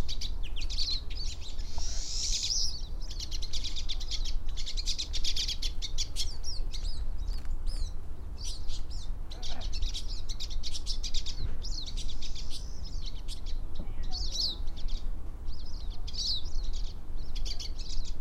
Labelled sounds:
Pine Siskin (Spinus pinus)